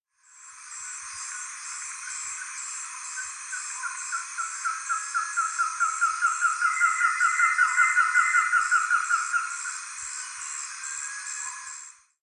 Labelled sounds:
Blue-crowned Trogon (Trogon curucui)
- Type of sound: song
- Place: Amazon Manu Lodge, Madre de Dios, Peru
- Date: 2009-07-22 17:00
- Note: ID certainty 100%. (Archiv. tape 543 side A track 68 seq. A)